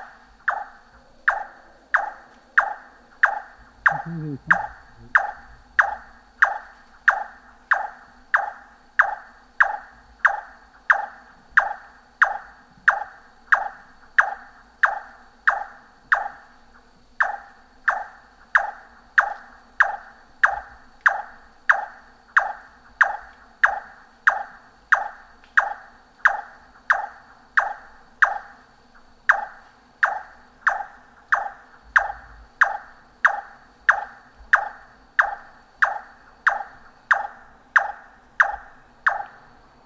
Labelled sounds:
Large-tailed Nightjar (Caprimulgus macrurus)
- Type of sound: song